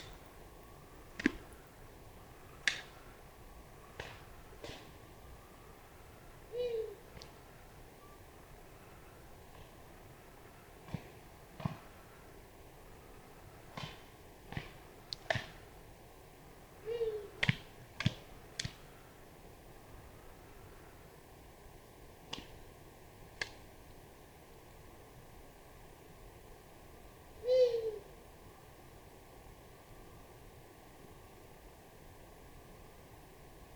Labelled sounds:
Long-eared Owl (Asio otus)